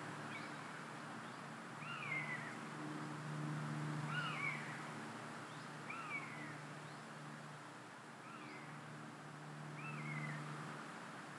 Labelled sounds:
Common Buzzard (Buteo buteo)
- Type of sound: flight call